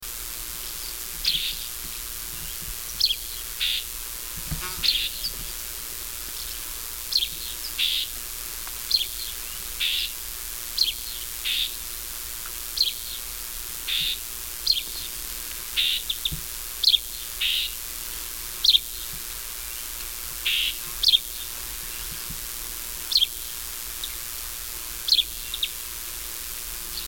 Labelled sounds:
Common Whitethroat (Curruca communis)
- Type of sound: call
- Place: Takenetorp, Högboda, Värmland, Sweden
- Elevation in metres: 20
- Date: 2001-07-29 20:45